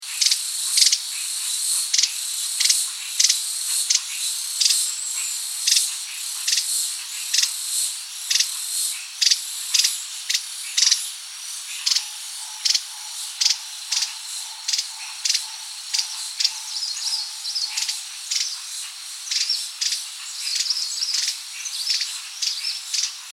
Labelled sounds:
Grey-bellied Tesia (Tesia cyaniventer)
- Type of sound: call
- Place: Dalat, Vietnam